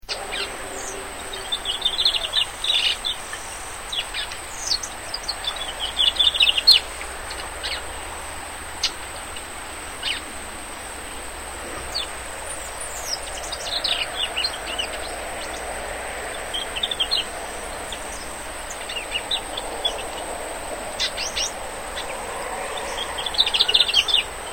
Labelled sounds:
Lined Seedeater (Sporophila lineola)
- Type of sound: call, song, songs
- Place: Sajta, Cochabamba, Bolivia
- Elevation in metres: 250
- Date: 1994-12-01 17:30
- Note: Certainty: 99%. In extensive stands of cane along the Rio Sajta